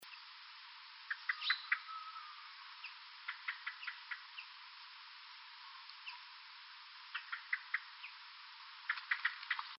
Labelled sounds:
Common Blackbird (Turdus merula)
- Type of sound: alarm call
- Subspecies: merula
- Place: Beacon Hill, Northumberland, United Kingdom
- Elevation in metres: 183
- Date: 2011-01-18 15:00